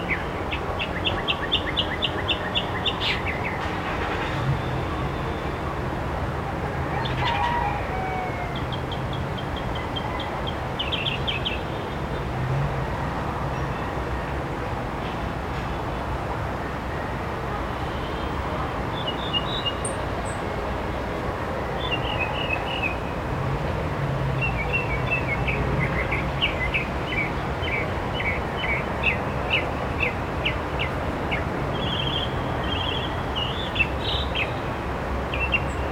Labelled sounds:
Northern Mockingbird (Mimus polyglottos)
- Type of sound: song